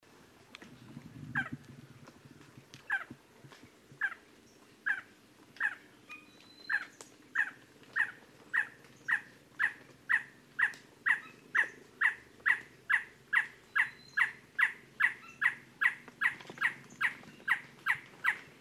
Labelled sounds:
Rufous-vented Tapaculo (Scytalopus femoralis)
- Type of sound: song
- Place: Oxapampa, Pasco, Peru
- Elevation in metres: 2600
- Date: 2015-06-08 07:30